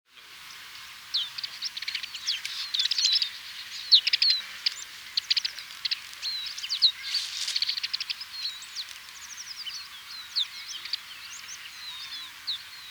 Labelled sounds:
Lapland Longspur (Calcarius lapponicus)
- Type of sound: flight call
- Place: Horns Båtvarv, Sweden
- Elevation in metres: 0
- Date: 2023-09-23 09:46